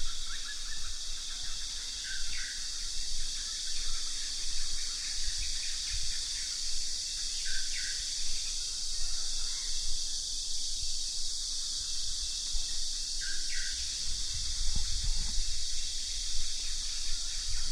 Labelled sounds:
White-bearded Greenbul (Criniger ndussumensis)
- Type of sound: song